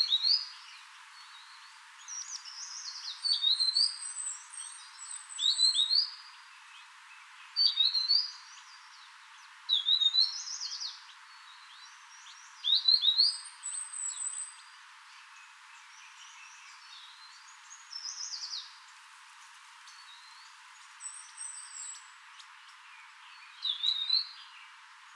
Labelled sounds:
Grey-headed Canary-flycatcher (Culicicapa ceylonensis)
- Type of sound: song